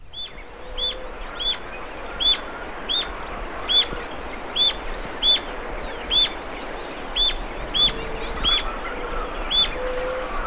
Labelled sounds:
Rufous-tailed Jacamar (Galbula ruficauda)
- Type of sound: call
- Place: Serrania de San Luis, Falcon, Venezuela
- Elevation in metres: 1000
- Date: 1995-05-01 06:30
- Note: ID certainty 100%. (Archiv. tape 17 side A track 53 seq. A)